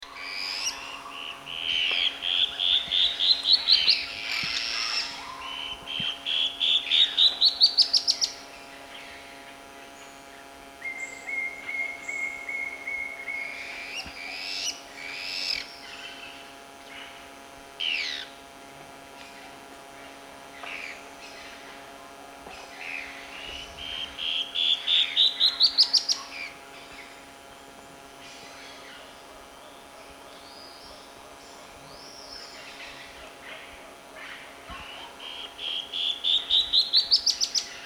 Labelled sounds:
Dusky-throated Antshrike (Thamnomanes ardesiacus)
- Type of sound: song
- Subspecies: obidensis
- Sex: male
- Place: Amajari, State of Roraima, Brazil
- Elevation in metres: 130
- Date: 2019-03-31 07:30